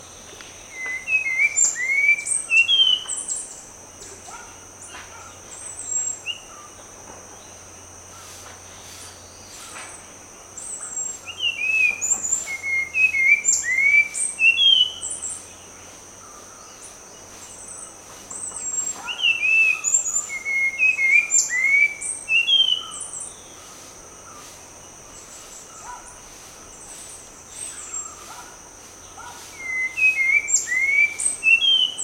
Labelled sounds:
Spot-winged Thrush (Geokichla spiloptera)
- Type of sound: song
- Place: Kitulgala, Kegalle, Sabaragamuwa Province, Sri Lanka
- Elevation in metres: 80
- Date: 2016-12-01 08:30